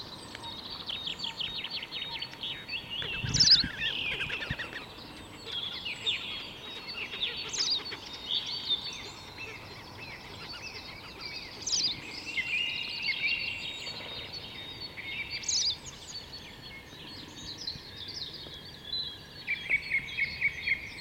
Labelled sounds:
Horned Grebe (Podiceps auritus)